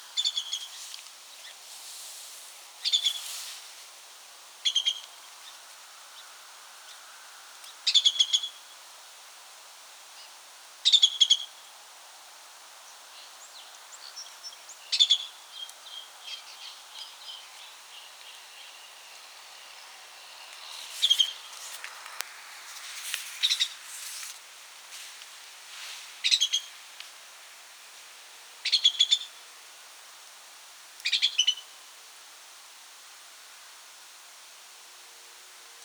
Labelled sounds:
Virginia Rail (Rallus limicola)
- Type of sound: call
- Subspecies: limicola
- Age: juvenile
- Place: Fort Collins, Larimer County, Colorado, United States
- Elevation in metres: 1500
- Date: 2018-10-15 10:00
- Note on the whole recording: Calling from cattails along a warm-water slough. Recording filtered